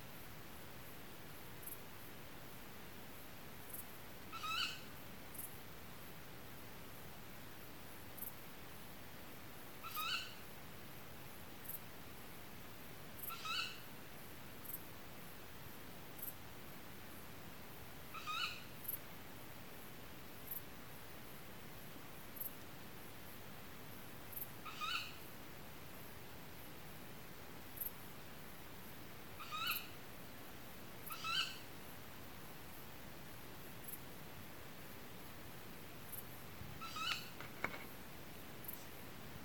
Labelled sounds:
Tawny Owl (Strix aluco)
- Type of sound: call